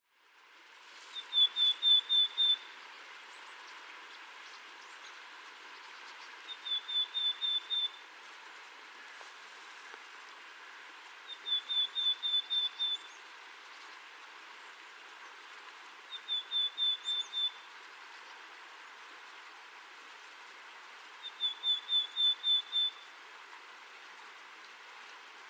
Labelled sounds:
Willow Tit (Poecile montanus)
- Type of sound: call, flight call, song
- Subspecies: montanus
- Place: Münster VS, Goms, Wallis, Switzerland
- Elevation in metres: 1300
- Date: 2017-02-09 09:23
- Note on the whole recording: flightcall 1:53